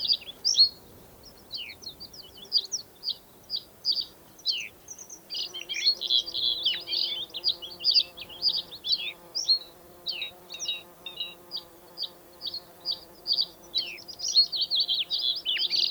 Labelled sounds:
Common Reed Bunting (Emberiza schoeniclus)
- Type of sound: song